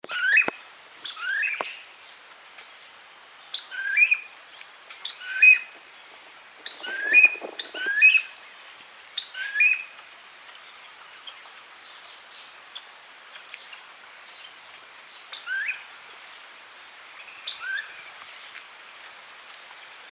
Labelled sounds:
Groove-billed Ani (Crotophaga sulcirostris)
- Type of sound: call
- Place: Colibri Trail, Rio Ayampe Reserve, Manabí Province, Ecuador
- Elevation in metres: 30
- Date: 2017-12-22 16:00
- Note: Flushed from edge of tropical dry forest, about 20ft away